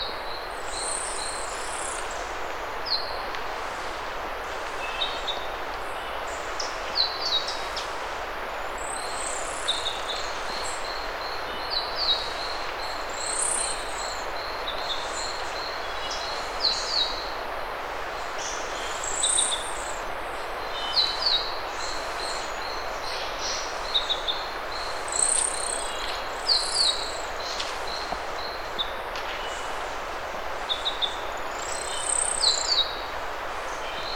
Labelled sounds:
Pearled Treerunner (Margarornis squamiger)
- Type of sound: song
- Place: Yacambu NP, Lara, Venezuela
- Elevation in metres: 1300
- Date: 1997-03-08 15:00
- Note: ID certainty 90%. (Archiv. tape 54 side B track 31 seq. B)